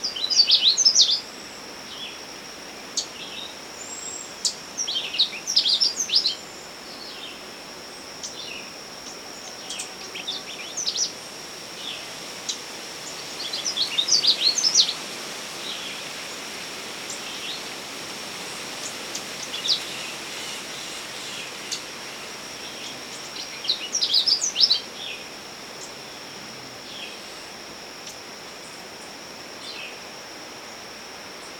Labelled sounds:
Canada Warbler (Cardellina canadensis)
- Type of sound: song